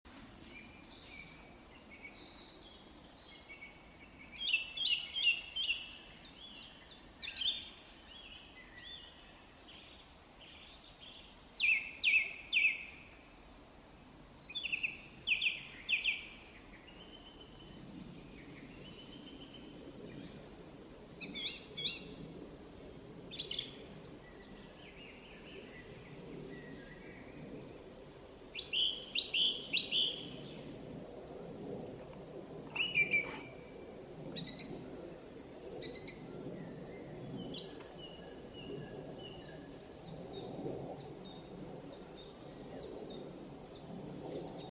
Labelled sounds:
Song Thrush (Turdus philomelos)
- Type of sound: song
- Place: Königstuhl Heidelberg, Germany
- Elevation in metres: 550
- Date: 2017-04-27 09:30